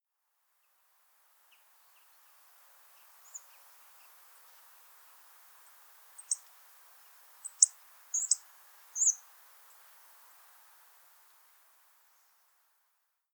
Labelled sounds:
Hawfinch (Coccothraustes coccothraustes)
- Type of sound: flight call
- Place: Arnhem, Arnhem, Gelderland, Netherlands
- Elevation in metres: 10
- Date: 2019-10-30 07:16
- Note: two types of flight calls